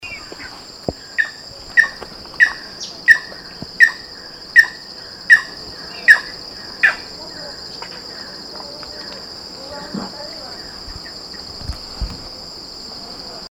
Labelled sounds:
Rufous-necked Wood Rail (Aramides axillaris)
- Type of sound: call
- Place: Aguas Verdes Aquaculture ponds, Tumbes, Peru
- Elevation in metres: 2
- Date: 2009-06-02 08:10
- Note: Response to playback from young bird (different than XC97031) along channel in mangrove growth